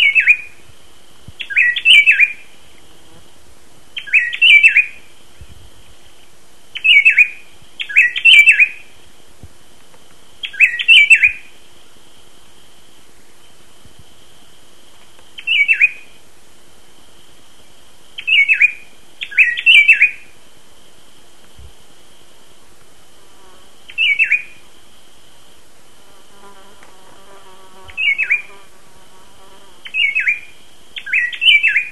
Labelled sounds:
Grey-breasted Wood Wren (Henicorhina leucophrys)